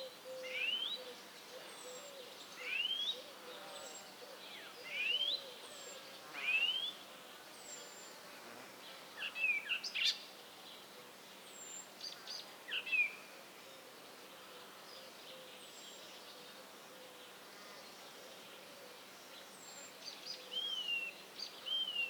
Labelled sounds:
Icterine Warbler (Hippolais icterina)
- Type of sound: song